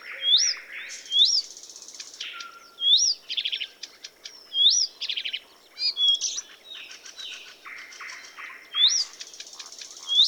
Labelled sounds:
Blyth's Reed Warbler (Acrocephalus dumetorum)